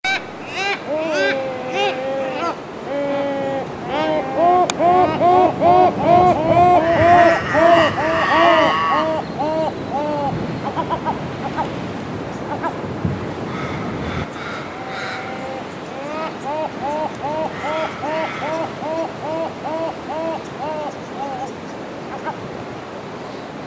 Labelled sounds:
Pacific Gull (Larus pacificus)
- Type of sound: call
- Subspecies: pacificus
- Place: Eaglehawk Neck, Tasman Council, Tasmania, Australia
- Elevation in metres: 20
- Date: 2015-05-24 17:30